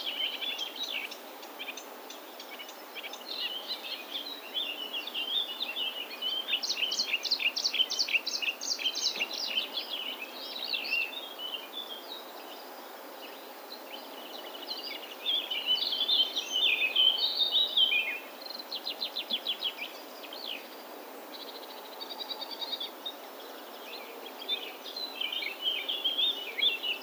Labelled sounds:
Marsh Warbler (Acrocephalus palustris)